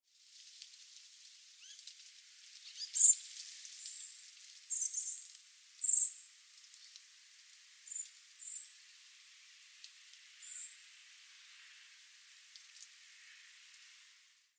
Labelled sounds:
Common Blackbird (Turdus merula)
- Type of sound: flight call
- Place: Laajakallio, Kirkkonummi, Uusimaa, Finland
- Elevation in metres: 30
- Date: 2015-09-05 06:06
- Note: Higway noise cutted, before sunrise